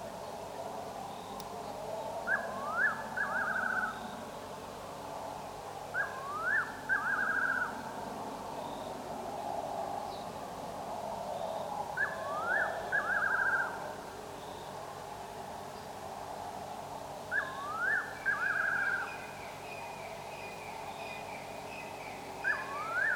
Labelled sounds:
Fiery-necked Nightjar (Caprimulgus pectoralis)
- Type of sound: call
- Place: Hoedspruit, South Africa
- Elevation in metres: 550
- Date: 2020-04-22 05:30
- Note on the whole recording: Heavy traffic noise in background